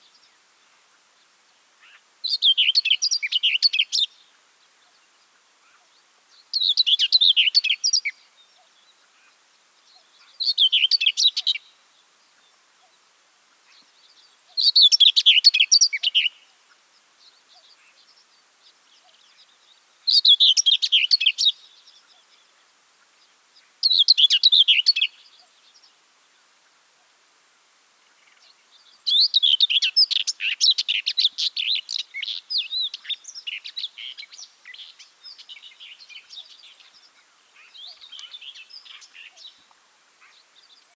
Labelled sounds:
Common Whitethroat (Curruca communis)